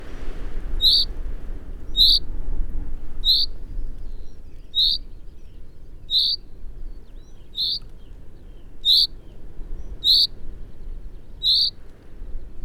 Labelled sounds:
Common Chaffinch (Fringilla coelebs)
- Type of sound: call, song
- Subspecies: coelebs
- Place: Ryedale District (near Helperthorpe), North Yorkshire, England, United Kingdom
- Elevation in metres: 80
- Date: 2018-04-17 04:50